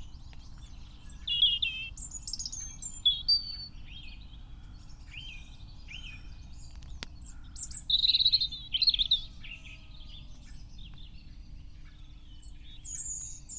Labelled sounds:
European Robin (Erithacus rubecula)
- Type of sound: song